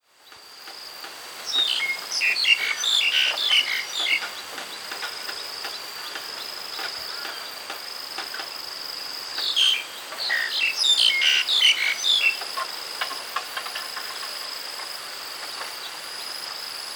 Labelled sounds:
Black-collared Starling (Gracupica nigricollis)
- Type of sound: song
- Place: Thai Samakkhi Village, Amphoe Wang Nam Khiao, Chang Wat Nakhon Ratchasima, Thailand
- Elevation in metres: 440
- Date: 2020-08-09 09:57
- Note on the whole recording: Two individuals calling from across a pond ca. 150m away